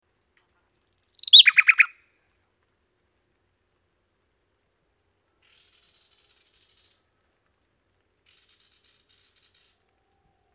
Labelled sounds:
Bay Wren (Cantorchilus nigricapillus)
- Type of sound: call
- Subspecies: nigricapillus
- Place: Milpe, Pichincha, Ecuador
- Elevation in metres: 1200
- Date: 2010-09-08 14:00